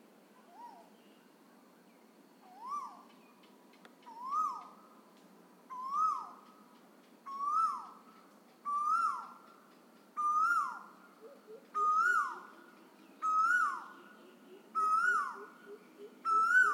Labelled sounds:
Asian Koel (Eudynamys scolopaceus)
- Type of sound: song
- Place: Muang Pattaya, Amphoe Bang Lamung, Chang Wat Chon Buri, Thailand
- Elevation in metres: 20
- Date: 2017-01-16 07:00